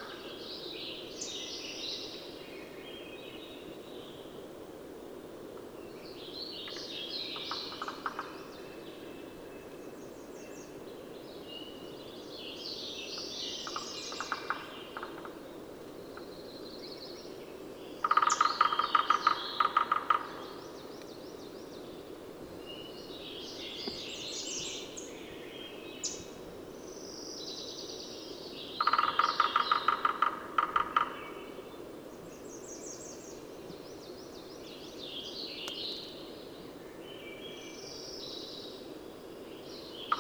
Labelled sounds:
Red-naped Sapsucker (Sphyrapicus nuchalis)
- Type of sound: drumming